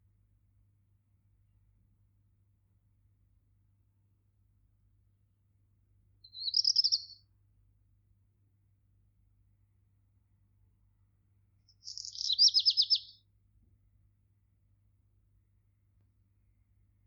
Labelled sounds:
Black Redstart (Phoenicurus ochruros)
- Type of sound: song